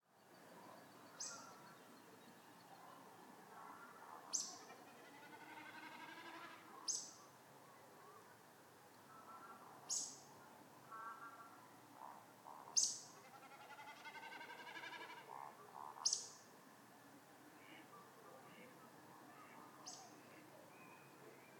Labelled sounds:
Eurasian Woodcock (Scolopax rusticola)
- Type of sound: flight call, song
- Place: Gmina Urszulin (near Wólka Wytycka), Włodawa County, Lublin Voivodeship, Poland
- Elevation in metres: 170
- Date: 2024-03-21 19:00